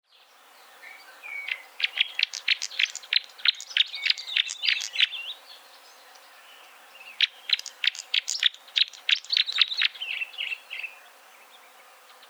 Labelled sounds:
Grey-backed Camaroptera (Camaroptera brevicaudata)
- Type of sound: song
- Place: Paraa, Murchinson Falls National Park, NW Uganda, Uganda
- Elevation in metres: 650
- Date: 2015-03-12 07:06